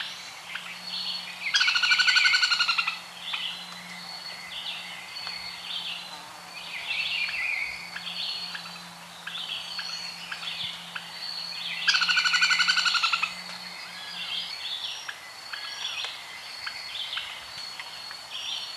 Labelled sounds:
Sepia-capped Flycatcher (Leptopogon amaurocephalus)